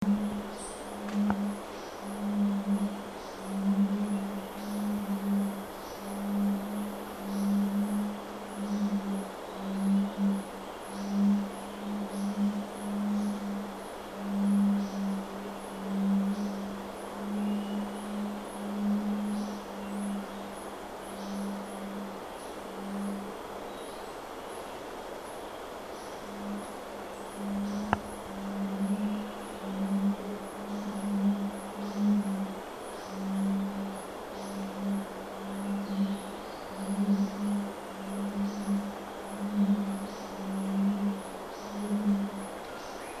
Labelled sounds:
Red-ruffed Fruitcrow (Pyroderus scutatus)
- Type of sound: male(s) at lek
- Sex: male
- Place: La Suiza (SFF Otun/Quimbaya), corregimiento La Florida, Pereira, Risaralda, Colombia
- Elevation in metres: 1950
- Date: 2010-01-29 13:00